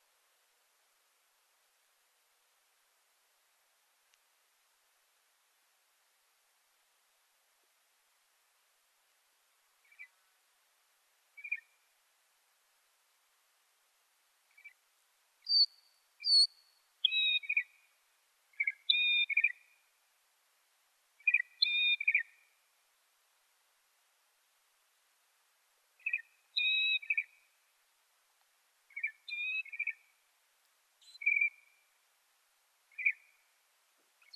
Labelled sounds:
Loggerhead Shrike (Lanius ludovicianus)
- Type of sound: song